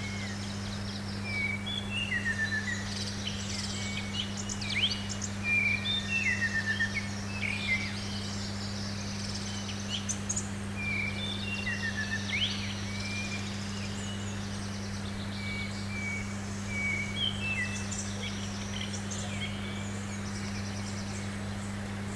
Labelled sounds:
White-throated Rock Thrush (Monticola gularis)
- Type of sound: song